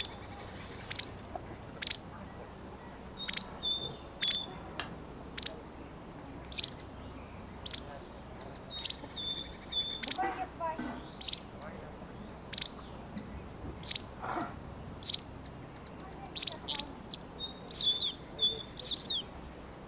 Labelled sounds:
White Wagtail (Motacilla alba)